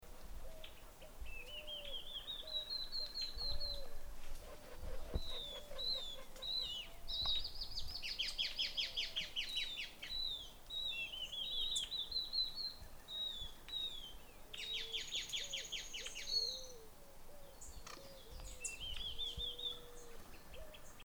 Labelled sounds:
Masked Gnatcatcher (Polioptila dumicola)
- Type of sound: song
- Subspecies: berlepschi
- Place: Três Lagoas, Mato Grosso do Sul, Brazil
- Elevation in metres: 320
- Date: 2012-08-11 06:30
- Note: FNJV 29417 - Casa da Floresta